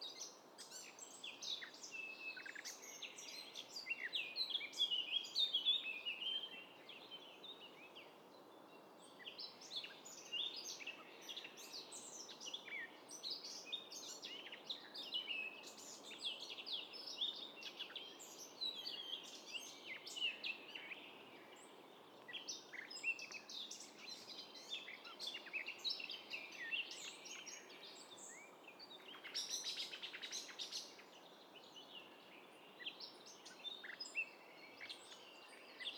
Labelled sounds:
Eurasian Blackcap (Sylvia atricapilla)
- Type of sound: song